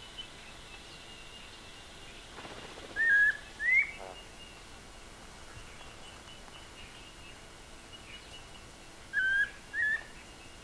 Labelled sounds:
Santa Marta Antpitta (Grallaria bangsi)
- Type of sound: song